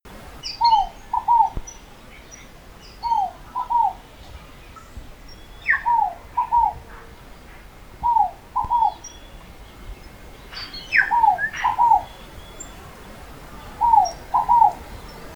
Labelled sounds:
Scaled Dove (Columbina squammata)
- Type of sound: song
- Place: Anhembi, São Paulo, Brazil
- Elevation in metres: 550
- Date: 2019-09-09 15:30
- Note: Record on Fazenda Bacury